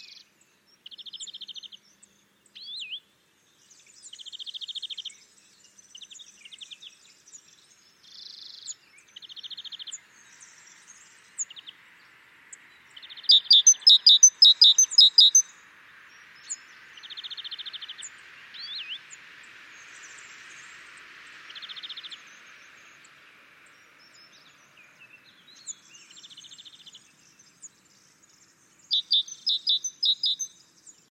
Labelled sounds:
Great Tit (Parus major)
- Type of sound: song